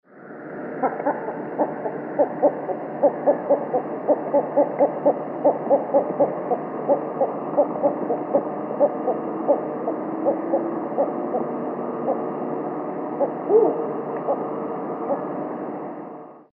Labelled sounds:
Black-banded Owl (Strix huhula)
- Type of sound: song
- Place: Reserva Tapyta, Caazapa, Paraguay
- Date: 2001-08-01